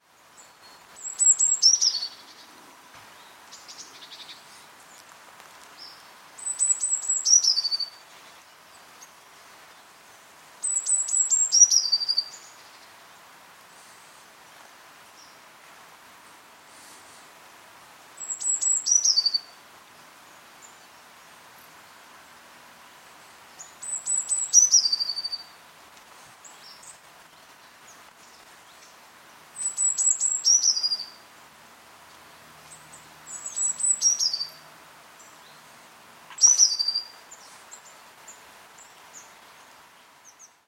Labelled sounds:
Eurasian Blue Tit (Cyanistes caeruleus)
- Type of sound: song
- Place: Eriskircher Ried Friedrichshafen, Germany
- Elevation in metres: 400
- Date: 2014-09-20 12:00